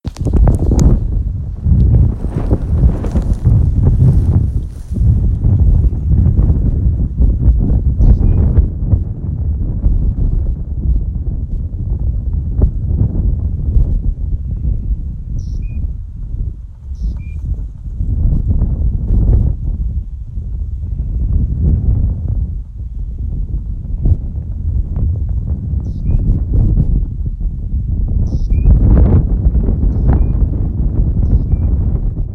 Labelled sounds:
Loggerhead Shrike (Lanius ludovicianus)
- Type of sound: call
- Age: adult
- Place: CR 350, Merkel, Taylor County, Texas, United States
- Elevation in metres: 600
- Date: 2020-02-08 16:30
- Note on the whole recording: Amplified. Perched in a small tree spontaneously calling and singing